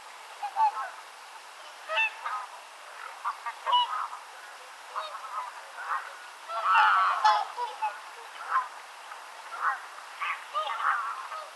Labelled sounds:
Whooper Swan (Cygnus cygnus)